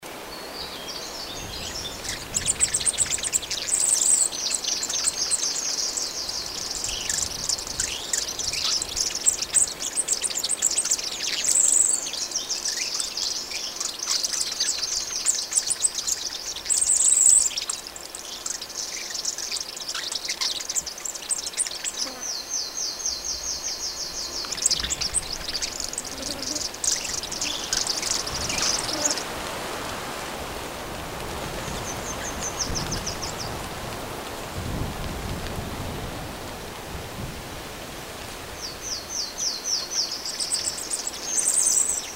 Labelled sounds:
Sakalava Weaver (Ploceus sakalava)
- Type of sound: call, song
- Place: Parc Mosa, Ifaty, Toliara, Madagascar
- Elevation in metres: 20
- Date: 2013-11-28 10:30